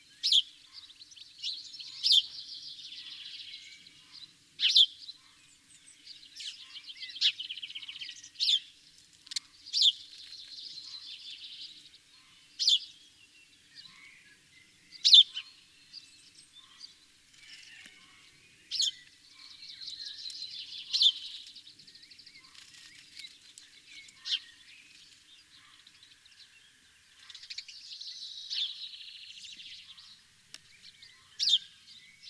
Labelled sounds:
House Sparrow (Passer domesticus)